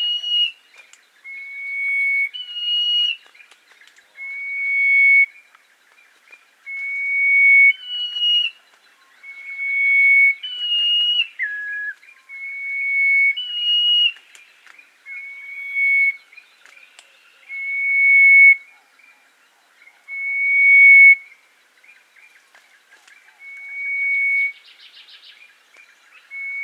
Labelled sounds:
Rubeho Warbler (Scepomycter rubehoensis)